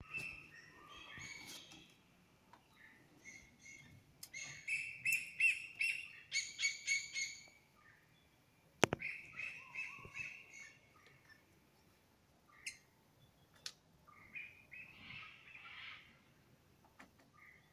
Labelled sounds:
Pacific Koel (Eudynamys orientalis)
- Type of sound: call, song
- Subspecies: cyanocephalus
- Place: Faulconbridge, Blue Mountains City Council, New South Wales, Australia
- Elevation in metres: 440
- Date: 2018-12-17 07:47